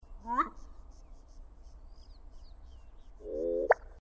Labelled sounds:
Black-bellied Bustard (Lissotis melanogaster)
- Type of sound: Call
- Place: Lower Sabi Camp Kruger National Park, South Africa
- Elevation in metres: 350
- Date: 2010-12-02 16:30